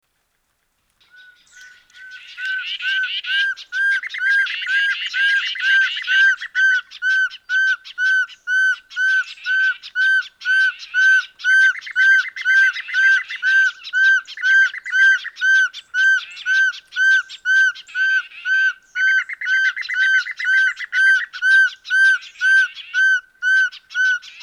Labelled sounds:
Pearl-spotted Owlet (Glaucidium perlatum)
- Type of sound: song
- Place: Negele - Soda Road, 11 km west of Hudet, Ethiopia
- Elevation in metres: 850
- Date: 2015-01-05 11:10
- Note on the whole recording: response to playback from a bird perched at high in tall, dense thornscrub, and getting mobbed by a fairly large flock of various species